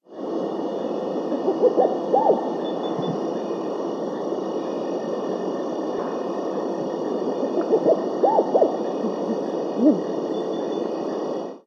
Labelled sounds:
Black-banded Owl (Strix huhula)
- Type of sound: song
- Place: Manu Amazonia Lodge, Cuzco 200 -, Peru
- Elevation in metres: 500
- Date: 2009-07-21 20:00